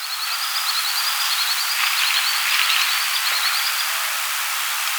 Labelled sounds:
Common Sandpiper (Actitis hypoleucos)
- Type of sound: nocturnal flight call
- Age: adult
- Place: Priokskiy (near Nizhnij Novgorod), Nizhny Novgorod Urban Okrug, Nizhegorodskaya oblast', Russian Federation
- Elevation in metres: 150
- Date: 2020-05-09 21:44